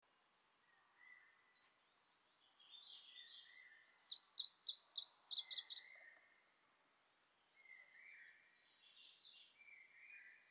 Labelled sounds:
Greenish Warbler (Phylloscopus trochiloides)
- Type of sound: song
- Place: 太子垭, Hubei Province Shen Nongjia NR, China
- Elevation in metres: 2600
- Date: 2023-05-13 12:03